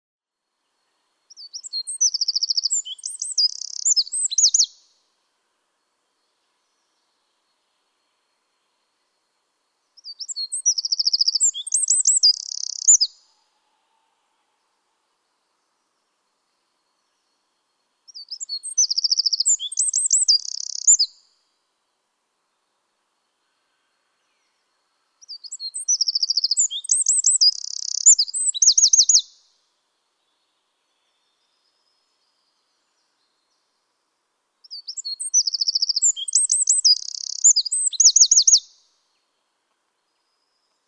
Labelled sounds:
Eurasian Wren (Troglodytes troglodytes)
- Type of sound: song
- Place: Tessenderlo, Limburg, Vlaanderen, Belgium
- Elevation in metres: 40
- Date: 2018-03-14 10:30